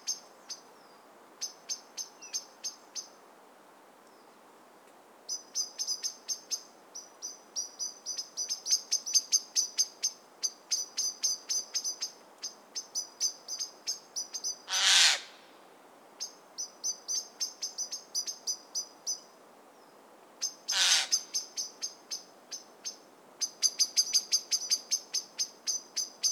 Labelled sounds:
Common Blackbird (Turdus merula)